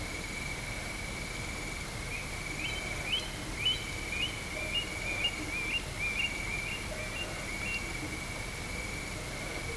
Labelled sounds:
Eurasian Stone-curlew (Burhinus oedicnemus)
- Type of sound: nocturnal flight call
- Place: Sare, Pyrénées-Atlantiques, Nouvelle-Aquitaine, France
- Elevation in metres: 440
- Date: 2021-09-23 01:19